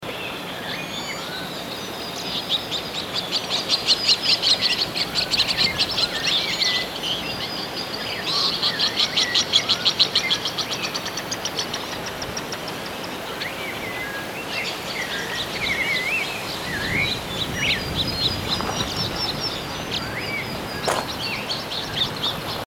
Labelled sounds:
Northern Jacana (Jacana spinosa)
- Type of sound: song
- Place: Los Chiles, Provincia de Alajuela, Costa Rica
- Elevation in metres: 50
- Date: 2019-07-18 07:00